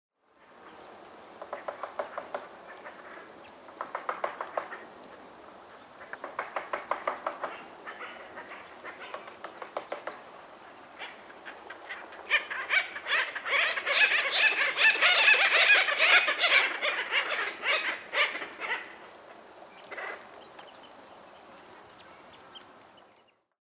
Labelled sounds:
Acorn Woodpecker (Melanerpes formicivorus)
- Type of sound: call
- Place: Pine Creek Rd off Sunrise Hwy, Cleveland National Forest. San Diego Co, California, United States
- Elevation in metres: 1600
- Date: 2012-10-30 09:58